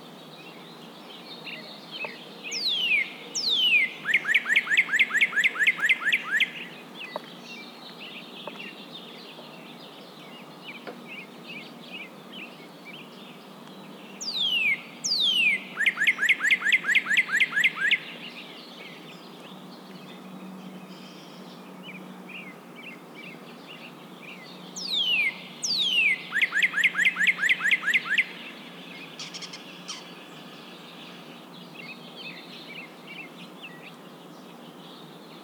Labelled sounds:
Northern Cardinal (Cardinalis cardinalis)
- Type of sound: song